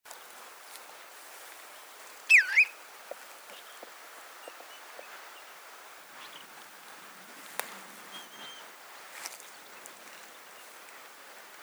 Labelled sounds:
Bristle-thighed Curlew (Numenius tahitiensis)
- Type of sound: call, song
- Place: Kahuku, Honolulu County, Hawaii, United States
- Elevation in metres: 0
- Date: 2015-04-02 14:30
- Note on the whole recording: Vocalizations from at least 5 individuals, some of which were perched on posts and called at my approach. The longer series were given in interactions when birds displaced one another on elevated perches or chased one another with an aggressive posture. One bird was color marked